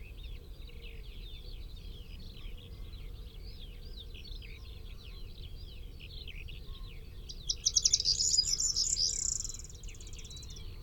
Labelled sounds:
Corn Bunting (Emberiza calandra)
- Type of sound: song